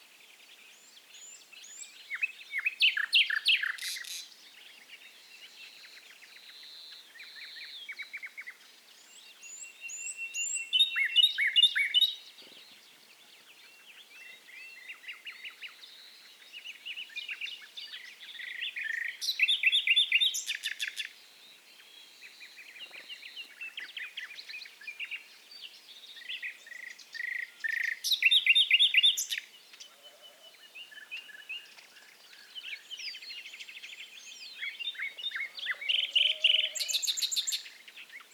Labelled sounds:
Common Nightingale (Luscinia megarhynchos)
- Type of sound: song